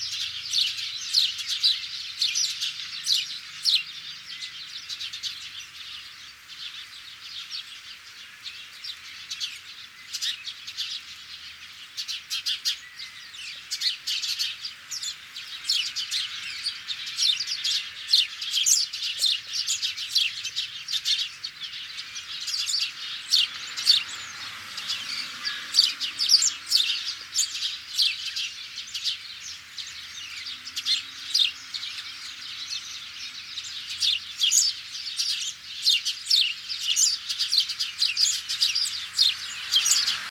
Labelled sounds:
Spanish Sparrow (Passer hispaniolensis)
- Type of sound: call